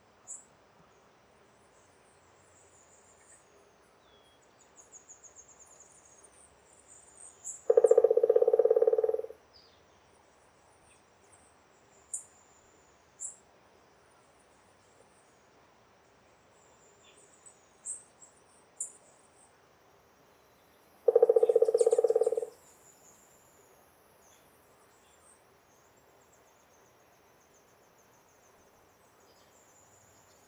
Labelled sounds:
Lineated Woodpecker (Dryocopus lineatus)
- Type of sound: drumming